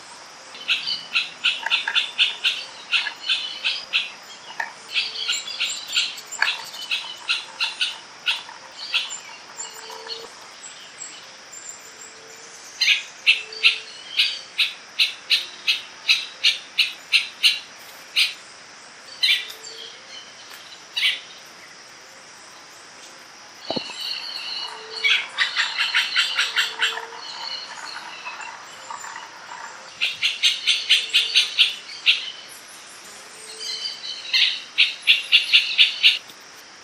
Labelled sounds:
Yellow-rumped Cacique (Cacicus cela)
- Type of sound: call
- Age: adult
- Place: Aparecida de Goiânia, Viveiro Madeira Real, Goiás, Brazil
- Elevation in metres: 750
- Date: 2022-03-26 7:44